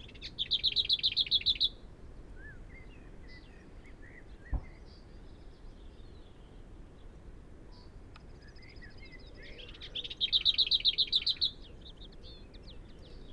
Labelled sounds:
Lesser Whitethroat (Curruca curruca)
- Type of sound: song